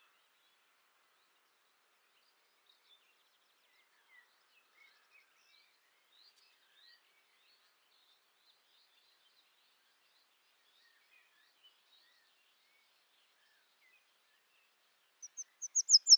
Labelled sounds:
Willow Warbler (Phylloscopus trochilus)
- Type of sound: song